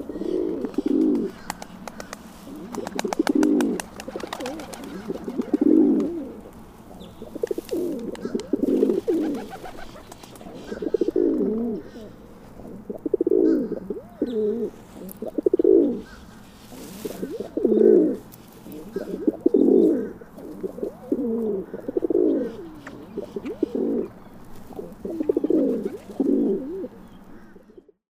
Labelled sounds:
Rock Dove (Columba livia)